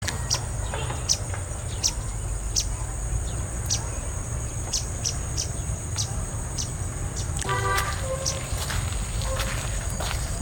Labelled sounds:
Paddyfield Pipit (Anthus rufulus)
- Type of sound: flight call
- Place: Natural Heritage Area Trang, Diên Khánh, Khánh Hòa, Vietnam
- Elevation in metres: 10
- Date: 2016-01-09 09:00